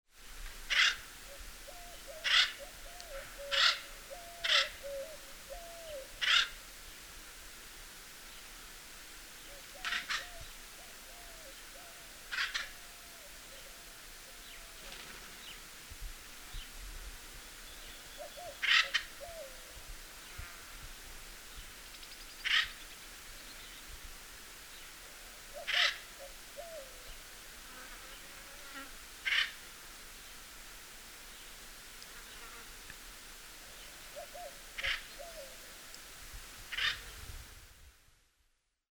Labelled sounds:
Acorn Woodpecker (Melanerpes formicivorus)
- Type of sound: call
- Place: Cochise Stronghold, Dragoon Mountains, Cochise County, Arizona, United States
- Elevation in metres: 1500
- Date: 2017-04-07 08:58
- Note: Habitat: tall oak woodland in canyon bottom